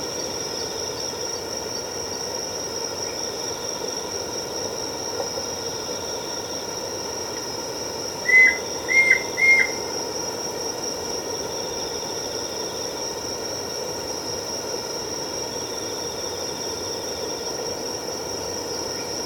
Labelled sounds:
White-bellied Antpitta (Grallaria hypoleuca)